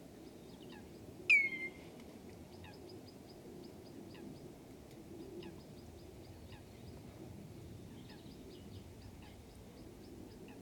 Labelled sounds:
Common Redshank (Tringa totanus)
- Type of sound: call
- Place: Choisel, Yvelines, Île-de-France, France
- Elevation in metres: 170
- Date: 2018-05-13 22:00
- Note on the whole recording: Coming to a halt in a pool